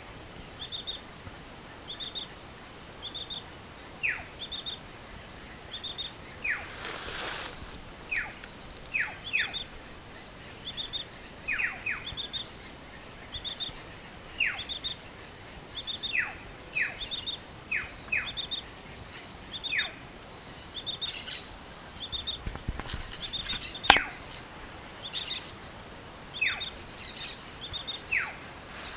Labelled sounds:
Black-chested Jay (Cyanocorax affinis)
- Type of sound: song